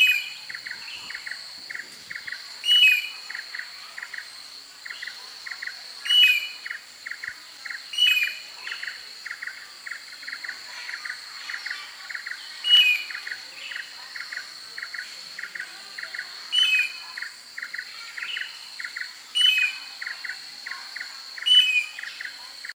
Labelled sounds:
Silver-breasted Broadbill (Serilophus lunatus)
- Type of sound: call